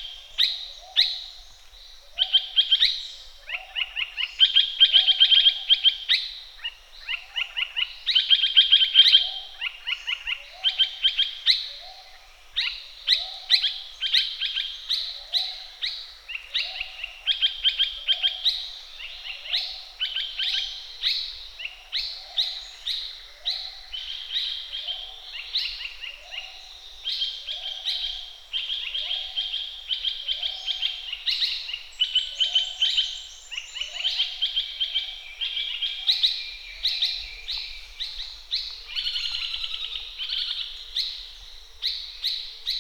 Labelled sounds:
Australian Logrunner (Orthonyx temminckii)
- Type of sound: call